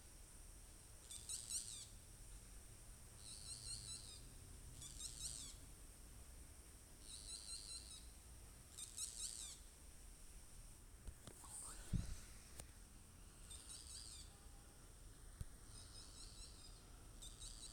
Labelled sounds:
Boat-billed Flycatcher (Megarynchus pitangua)
- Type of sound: song